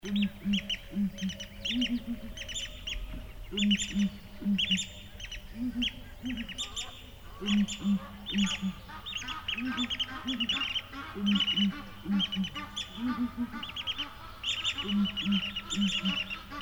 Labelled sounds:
Southern Ground Hornbill (Bucorvus leadbeateri)
- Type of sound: song
- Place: Chiredzi, Masvingo Province, Zimbabwe
- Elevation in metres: 190
- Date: 2016-07-02 06:00
- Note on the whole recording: Family of Ground Hornbills calling from the riverbed below the lodge